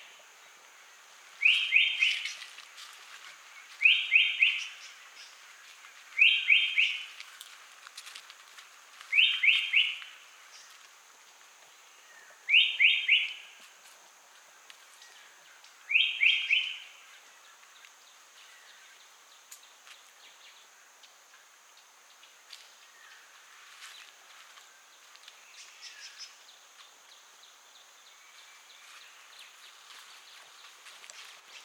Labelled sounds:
Dusky Long-tailed Cuckoo (Cercococcyx mechowi)